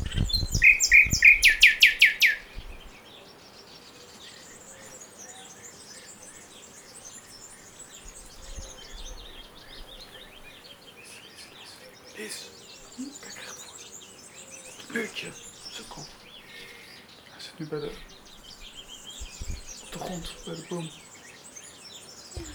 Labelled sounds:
Common Nightingale (Luscinia megarhynchos)
- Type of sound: song